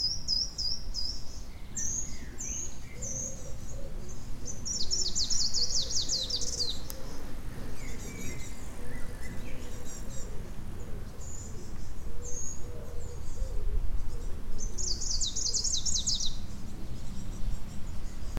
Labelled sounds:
Greenish Warbler (Phylloscopus trochiloides)
- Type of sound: song